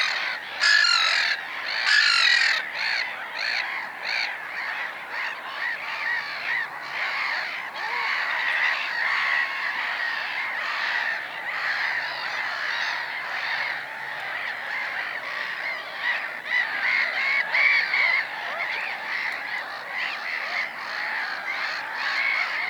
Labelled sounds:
Gull at